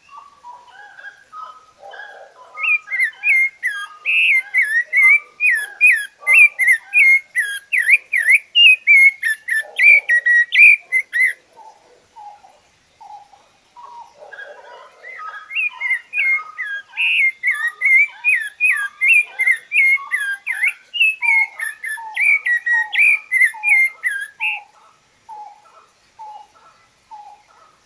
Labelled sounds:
Rufous-bellied Thrush (Turdus rufiventris)
- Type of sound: song